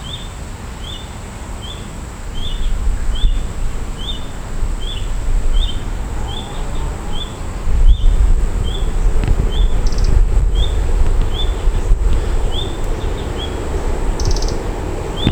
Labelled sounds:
Red-breasted Flycatcher (Ficedula parva)
- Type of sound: call